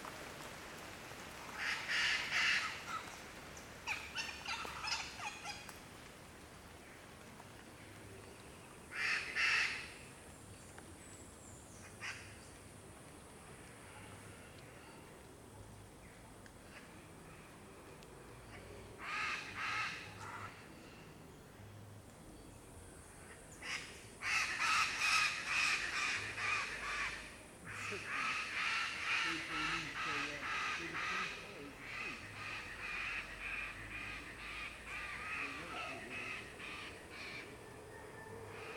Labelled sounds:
Chestnut-fronted Macaw (Ara severus)